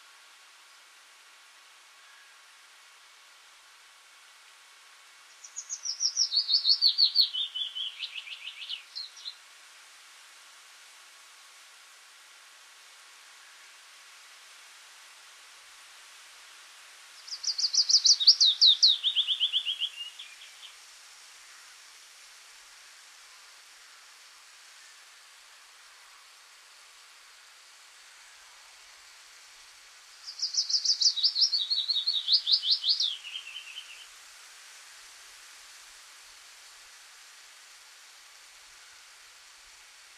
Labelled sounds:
Willow Warbler (Phylloscopus trochilus)
- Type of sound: song